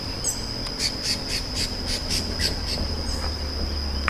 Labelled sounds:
Pale-breasted Thrush (Turdus leucomelas)
- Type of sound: call
- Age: adult
- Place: São Domingos, Goiás, Brazil
- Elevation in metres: 600
- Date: 2024-04-19 7:01
- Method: in the hand